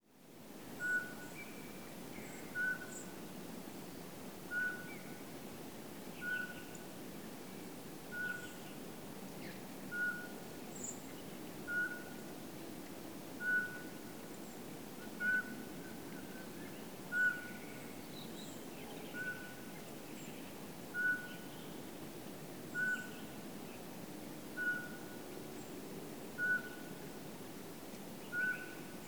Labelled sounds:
Eurasian Pygmy Owl (Glaucidium passerinum)
- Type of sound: song
- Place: Nenzing (near Frastanz), Feldkirch District, Vorarlberg, Austria
- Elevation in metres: 1000
- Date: 2022-03-20 15:00